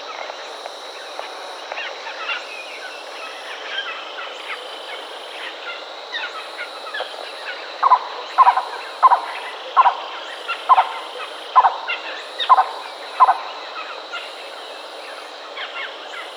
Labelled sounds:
Blue-bearded Bee-eater (Nyctyornis athertoni)
- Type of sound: call